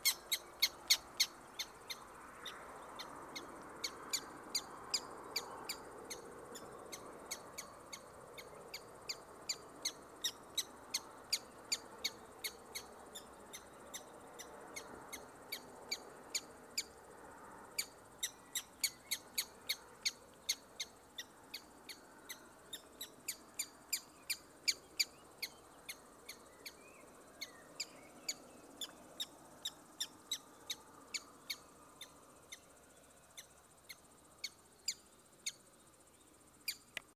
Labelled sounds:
Black Tern (Chlidonias niger)
- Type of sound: alarm call